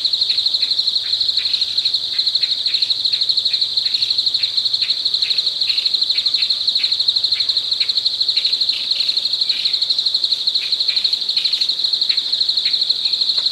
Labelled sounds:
Tanzanian Illadopsis (Illadopsis distans)